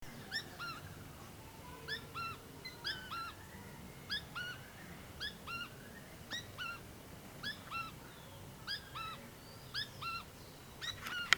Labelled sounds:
Stripe-breasted Spinetail (Synallaxis cinnamomea)
- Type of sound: song
- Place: Guayabal de Síquima, Cundinamarca, Colombia
- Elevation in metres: 1600
- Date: 2013-12-26 09:00